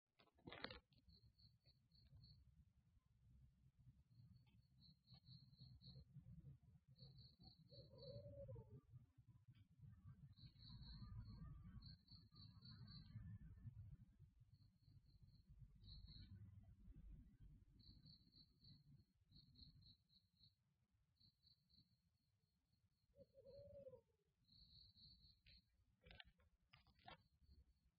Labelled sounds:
Brown Wood Owl (Strix leptogrammica)
- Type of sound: call
- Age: adult
- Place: Malvan (near Dhamapur), Sindhudurg, Maharashtra, India
- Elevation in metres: 40
- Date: 2019-10-13 05:00